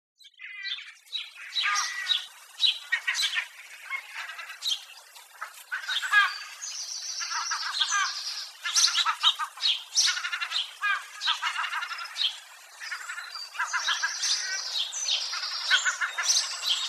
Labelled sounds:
Lesser Black-backed Gull (Larus fuscus)
- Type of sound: call, flight call
- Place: Laarne, East Flanders, Flemish Region, Belgium
- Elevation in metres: 10
- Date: 2008-06-13 10:00
- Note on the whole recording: Locatie: Kalkendorp, woongebied met tuinen en hofjes, overvliegend